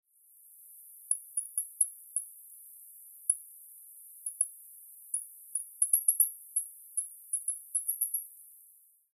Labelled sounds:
Rifleman (Acanthisitta chloris)
- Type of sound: call
- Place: Te Urewera National Park (near Maungapohatu), Wairoa District, Hawke's Bay, New Zealand
- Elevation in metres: 700
- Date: 2011-06-19 15:30